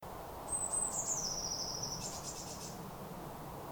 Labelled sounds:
Eurasian Blue Tit (Cyanistes caeruleus)
- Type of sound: song
- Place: Tureň, Senec District, Bratislava Region, Slovakia
- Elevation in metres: 130
- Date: 2015-01-20 07:00